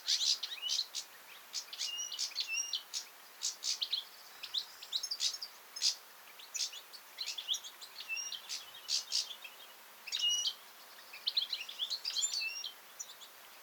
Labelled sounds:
European Goldfinch (Carduelis carduelis)